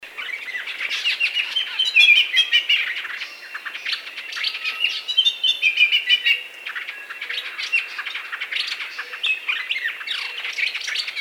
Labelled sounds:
Mountain Illadopsis (Illadopsis pyrrhoptera)
- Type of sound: song
- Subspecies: pyrrhoptera
- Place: N of road, east of Rondo Resort, Kakamega Forest, Kenya
- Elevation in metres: 1600
- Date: 2018-11-24 06:43